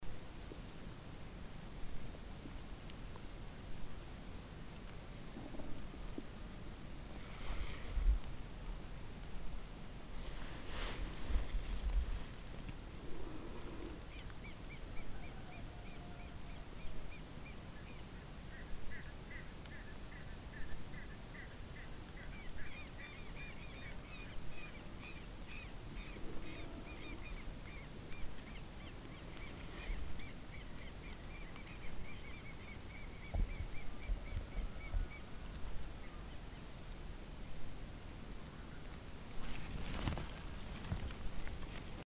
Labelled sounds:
Giant Snipe (Gallinago undulata)
- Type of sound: call
- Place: Estancia Maria Concepcion (Ruta 72), Santo Tome, Virasoro, Corrientes, Argentina
- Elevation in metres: 87
- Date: 2011-02-27 04:44